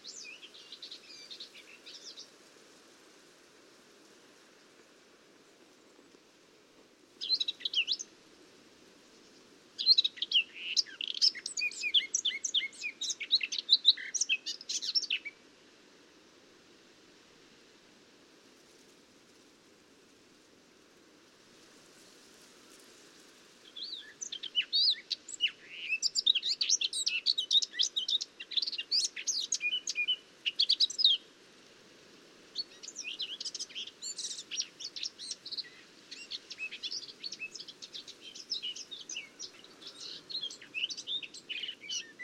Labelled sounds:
Eurasian Blackcap (Sylvia atricapilla)
- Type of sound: song